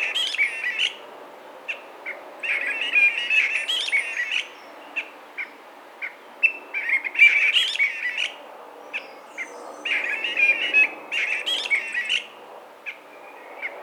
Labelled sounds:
Reunion Bulbul (Hypsipetes borbonicus)